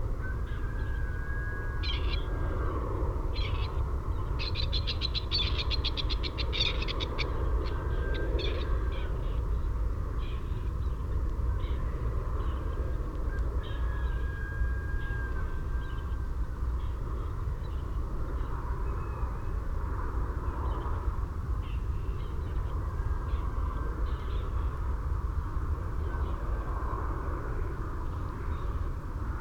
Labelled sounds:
Grey Partridge (Perdix perdix)